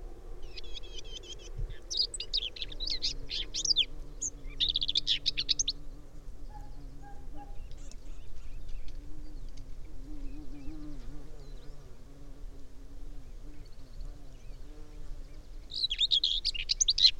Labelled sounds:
Common Whitethroat (Curruca communis)